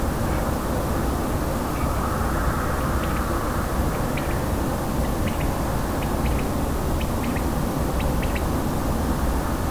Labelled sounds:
Common Quail (Coturnix coturnix)
- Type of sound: nocturnal flight call, song
- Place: Great Britain (near Shirley), West Midlands, England, United Kingdom
- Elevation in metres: 130
- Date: 2019-08-02 03:30
- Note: Recorded flying over a suburban housing estate during an overnight recording session on 1/2 August 2019. Warm overcast night with a gentle north easterly wind